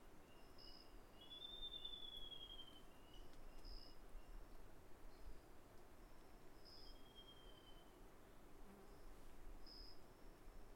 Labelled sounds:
Slaty-crowned Antpitta (Grallaricula nana)